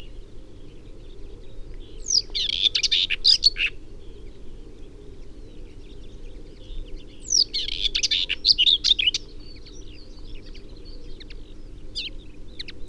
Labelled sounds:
Common Whitethroat (Curruca communis)
- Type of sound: song